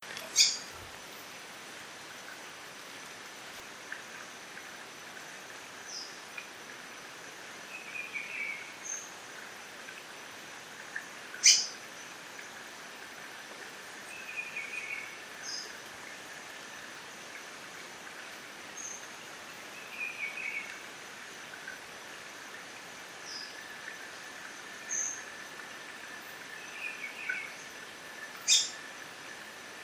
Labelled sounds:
White-throated Spadebill (Platyrinchus mystaceus)
- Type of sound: call
- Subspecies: niveigularis
- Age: adult
- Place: ESEC de Murici, Murici-AL, Alagoas, Brazil
- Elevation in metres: 600
- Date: 2022-01-11 9:29